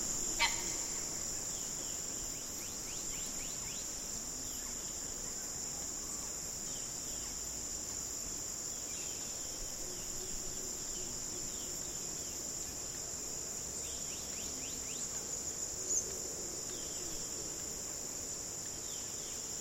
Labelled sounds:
Halmahera Paradise-crow (Lycocorax pyrrhopterus)
- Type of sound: call
- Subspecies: morotensis
- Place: East Morotai, Morotai Island, North Maluku, Indonesia
- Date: 2014-06-30 09:00
- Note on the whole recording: Bird calling from exposed branch in a dead tree, in clearing in logged-forest & second growth